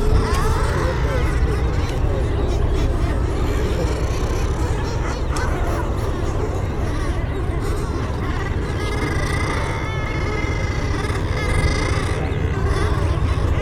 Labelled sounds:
Common Murre (Uria aalge)